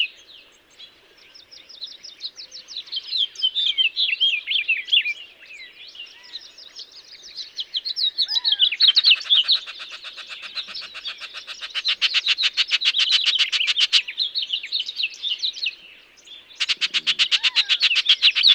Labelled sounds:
Bullock's Oriole (Icterus bullockii)